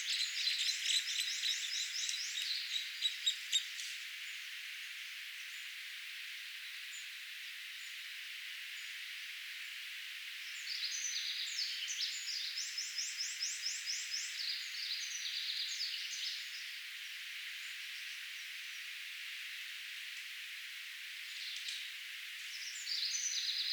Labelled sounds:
Olive-backed Pipit (Anthus hodgsoni)
- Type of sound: song